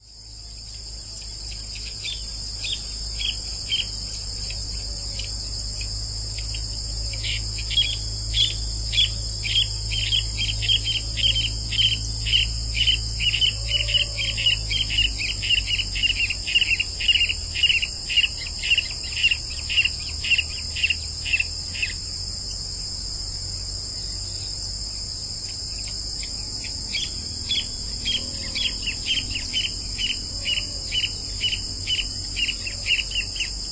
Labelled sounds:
Orange-breasted Thornbird (Phacellodomus ferrugineigula)
- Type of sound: song
- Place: Tranqueras, Tranqueras, Rivera Department, Uruguay
- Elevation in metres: 140
- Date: 2024-04-11 18:00